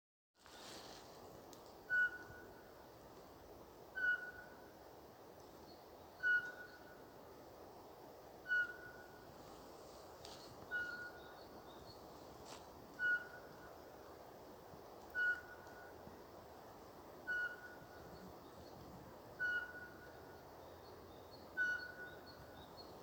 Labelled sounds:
Eurasian Pygmy Owl (Glaucidium passerinum)
- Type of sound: song
- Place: Gmina Przysucha (near Przysucha), przysuski, mazowieckie, Poland
- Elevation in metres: 240
- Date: 2019-02-19 11:34